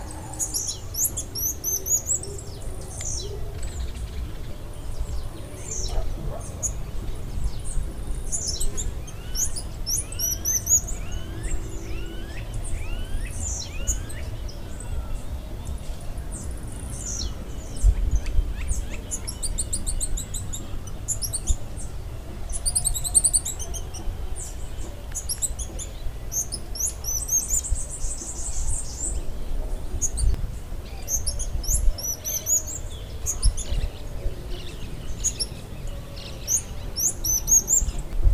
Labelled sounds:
Crowned Slaty Flycatcher (Griseotyrannus aurantioatrocristatus)
- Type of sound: song
- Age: adult
- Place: Taquaral de Goiás, Taquaral de Goiás, Goiás, Brazil
- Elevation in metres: 750
- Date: 2023-12-15 10:06
- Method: in the hand